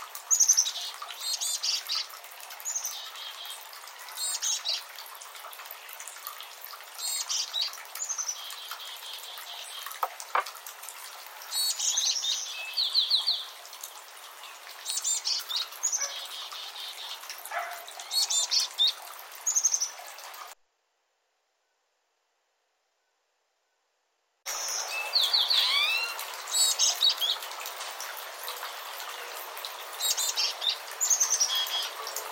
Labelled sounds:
Black-capped Chickadee (Poecile atricapillus)